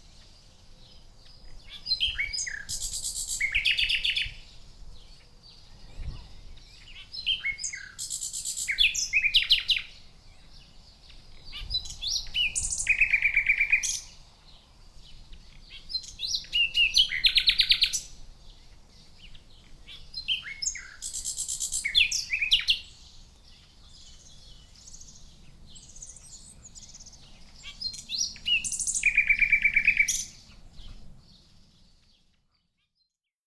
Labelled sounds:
Common Nightingale (Luscinia megarhynchos)
- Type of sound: song